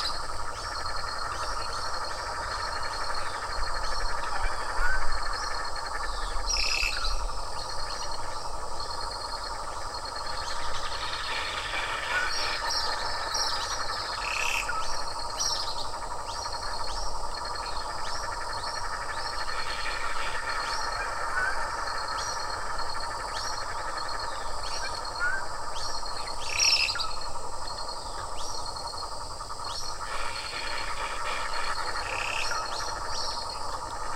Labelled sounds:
Greater Ani (Crotophaga major)
- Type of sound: call